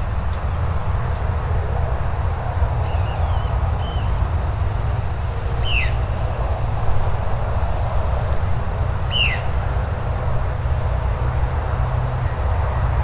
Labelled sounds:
Violaceous Jay (Cyanocorax violaceus)
- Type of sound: song